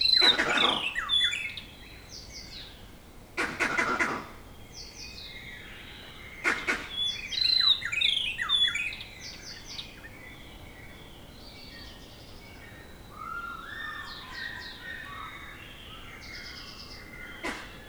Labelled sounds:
White-browed Robin-Chat (Cossypha heuglini)